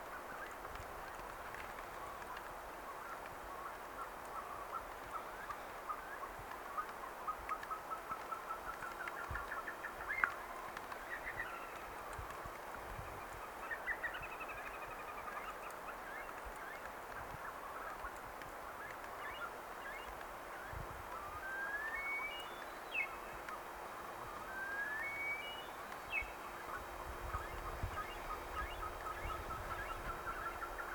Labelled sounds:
Caucasian Snowcock (Tetraogallus caucasicus)
- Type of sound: song
- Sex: male
- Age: adult
- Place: Stepantsminda, Mtskheta-Mtianeti, Georgia
- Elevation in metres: 1700
- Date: 2015-05-10 08:56
- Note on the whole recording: Apologies for annoying audio feedback